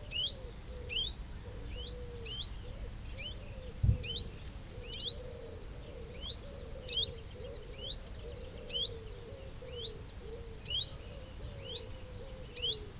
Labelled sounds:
Common Chiffchaff (Phylloscopus collybita)
- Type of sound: call